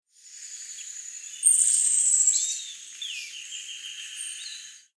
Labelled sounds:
Olivaceous Piculet (Picumnus olivaceus)
- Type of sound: song
- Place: Carara NP area, Puntarenas, Costa Rica
- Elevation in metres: 10
- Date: 2010-03-23 07:00